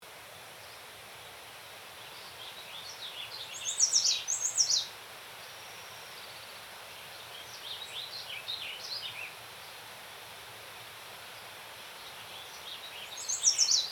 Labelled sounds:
American Yellow Warbler (Setophaga aestiva)
- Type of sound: aberrant, song
- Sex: male
- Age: adult
- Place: Chicken Creek, Pine Forest Range, Humboldt County, Nevada, United States
- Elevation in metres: 2100
- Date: 2019-06-21 10:00
- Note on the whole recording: About 15m away in riparian corridor surrounded by montane shrubland. Singing interesting 'double song', repeating last song phrase twice